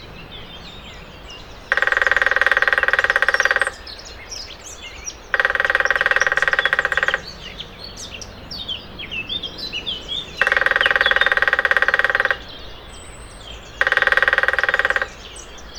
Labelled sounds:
Lesser Spotted Woodpecker (Dryobates minor)
- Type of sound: drumming